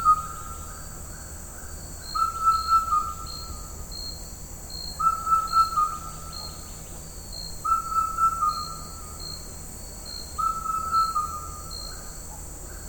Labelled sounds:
Indian Cuckoo (Cuculus micropterus)
- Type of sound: call